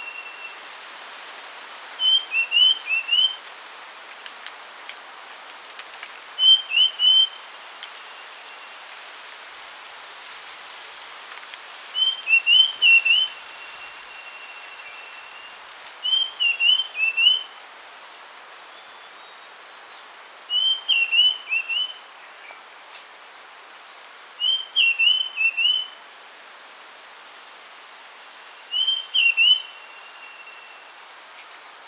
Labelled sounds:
White-browed Scrub Robin (Cercotrichas leucophrys)
- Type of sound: song